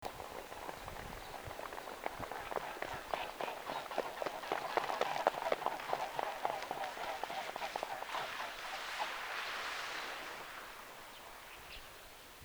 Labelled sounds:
Mute Swan (Cygnus olor)
- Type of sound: wing noise
- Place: Balatonlelle, Fonyódi, Somogy County, Hungary
- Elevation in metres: 10
- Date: 2018-05-21 12:00